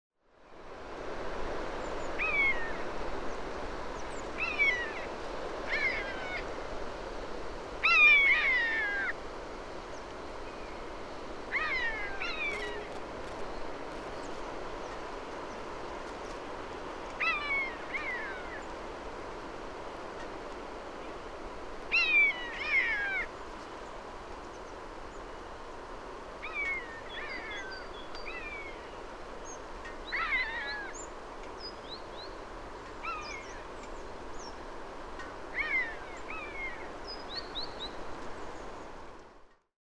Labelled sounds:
Common Buzzard (Buteo buteo)
- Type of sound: flight call
- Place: Büllingen, Liège, Wallonie, Belgium
- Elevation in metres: 550
- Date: 2021-02-19 14:00
- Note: Two birds soaring